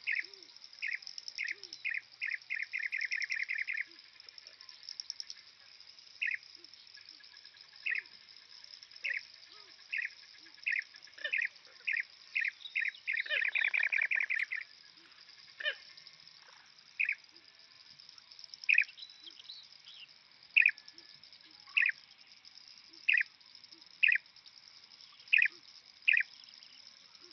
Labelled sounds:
Little Rush Warbler (Bradypterus baboecala)
- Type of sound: song